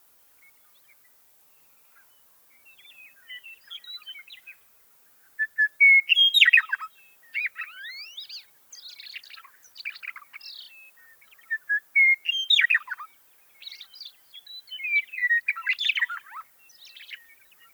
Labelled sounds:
Western Meadowlark (Sturnella neglecta)